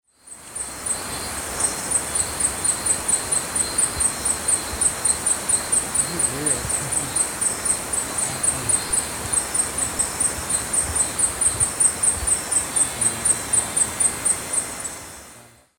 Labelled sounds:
Violet-headed Hummingbird (Klais guimeti)
- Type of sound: song
- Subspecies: guimeti
- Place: Zamora-Chinchipe: Río Bombuscaro, Ecuador
- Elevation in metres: 1000